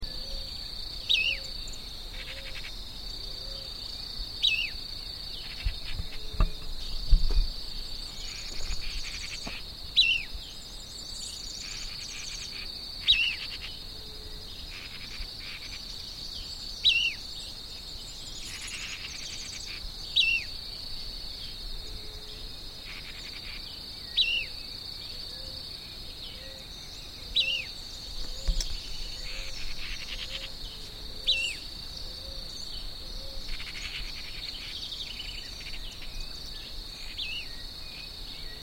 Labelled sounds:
Small-billed Elaenia (Elaenia parvirostris)
- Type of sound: song
- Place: Rio Carreiro, Serafina Corrêa, Rio Grande do Sul, Brazil
- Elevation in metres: 450
- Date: 2008-12-09